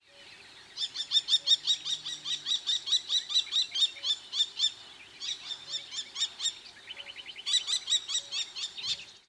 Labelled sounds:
Common Kestrel (Falco tinnunculus)
- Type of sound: flight call
- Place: Marais de Remoules (Camargue), Arles, Bouches-du-Rhone, France
- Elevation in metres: 0
- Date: 2020-06-01 06:00